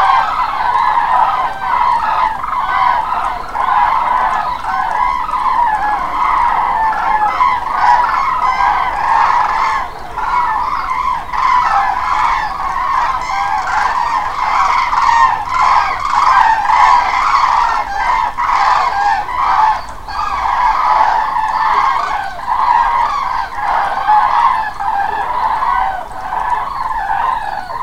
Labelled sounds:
Common Crane (Grus grus)